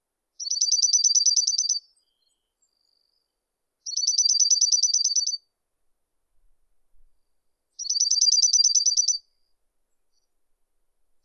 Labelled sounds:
Dark-eyed Junco (Junco hyemalis)
- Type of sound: song